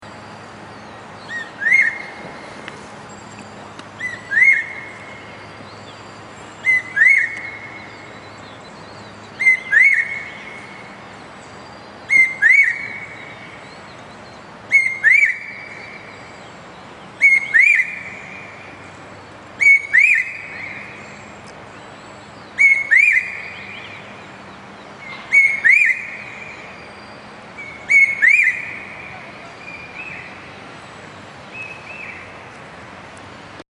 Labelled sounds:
Large Hawk-Cuckoo (Hierococcyx sparverioides)
- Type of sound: song
- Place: Wuling Farm, Sheipa National Park, Taiwan
- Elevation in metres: 1700
- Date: 2012-04-03 08:00